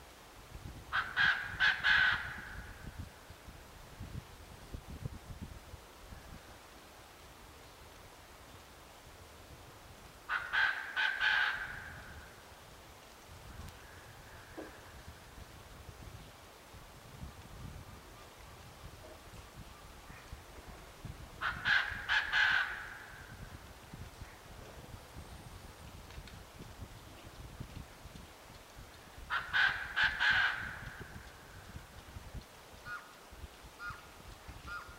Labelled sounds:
Koklass Pheasant (Pucrasia macrolopha)
- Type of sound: call